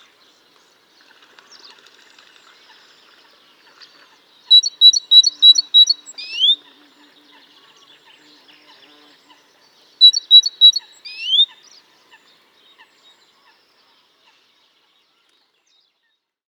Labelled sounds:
Great Tit (Parus major)
- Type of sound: song